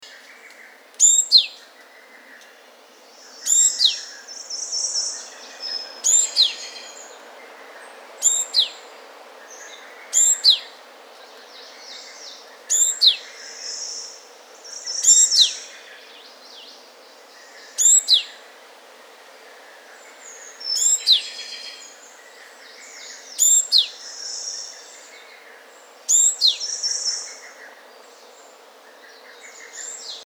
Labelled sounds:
Japanese Tit (Parus minor)
- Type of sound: call
- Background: Lesser cuckoo (Cuculus poliocephalus), Ijima's leaf warbler (Phylloscopus ijimae), Japanese robin (Larvivora akahige)
- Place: Miyake-jima, lakeside (2), Japan
- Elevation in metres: 60
- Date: 2013-06-18 11:46
- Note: In tall deciduous woodland